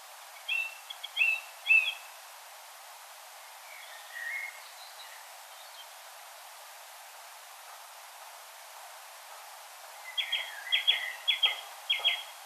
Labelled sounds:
Song Thrush (Turdus philomelos)
- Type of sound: song